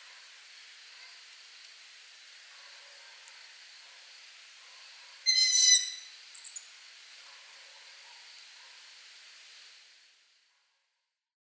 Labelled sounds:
Long-eared Owl (Asio otus)
- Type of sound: begging call